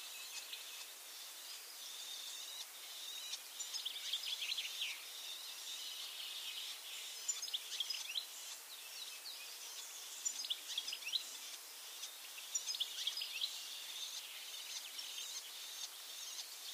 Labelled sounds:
European Goldfinch (Carduelis carduelis)